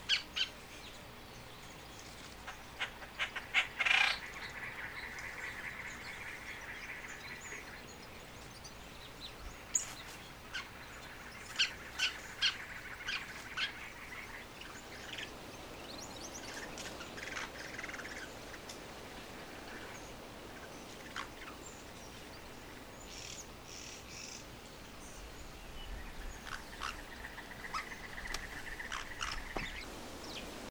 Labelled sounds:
Canyon Towhee (Melozone fusca)